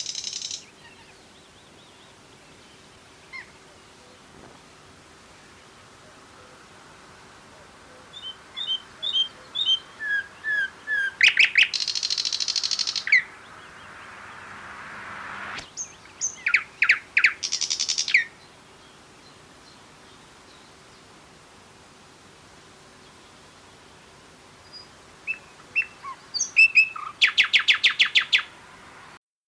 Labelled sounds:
Thrush Nightingale (Luscinia luscinia)
- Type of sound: song